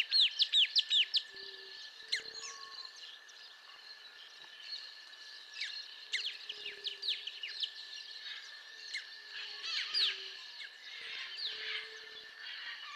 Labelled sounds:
Bolivian Blackbird (Oreopsar bolivianus)